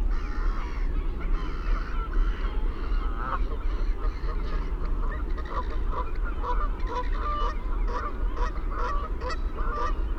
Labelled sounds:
Canada Goose (Branta canadensis)
- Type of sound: call